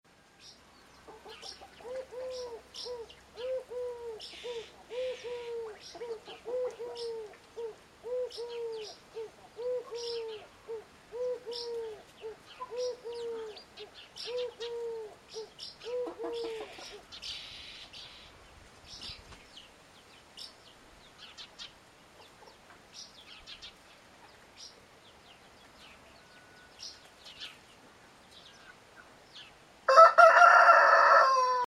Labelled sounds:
Eurasian Collared Dove (Streptopelia decaocto)
- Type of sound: song
- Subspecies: decaocto
- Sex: male
- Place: Toky, Pidvolochys'kyi district, Ternopil's'ka oblast, Ukraine
- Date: 2015-08-26
- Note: coos